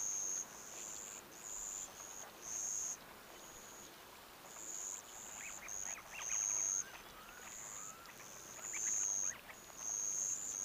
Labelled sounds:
Semipalmated Plover (Charadrius semipalmatus)
- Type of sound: call